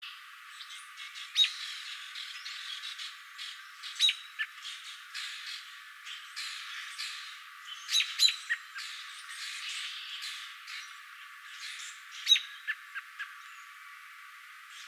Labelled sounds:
American Robin (Turdus migratorius)
- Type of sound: call
- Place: Stamford, Fairfield County, Connecticut, United States
- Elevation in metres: 0
- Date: 2016-03-16 15:00